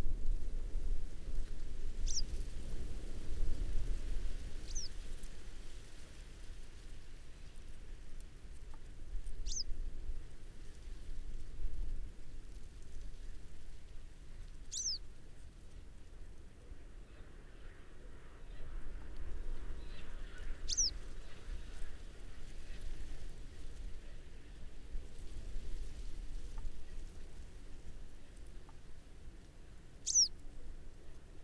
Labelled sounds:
Western Yellow Wagtail (Motacilla flava)